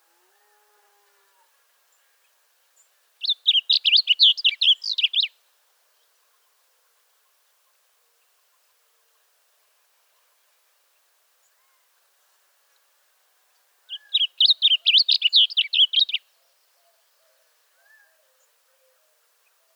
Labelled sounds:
Blue Grosbeak (Passerina caerulea)
- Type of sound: song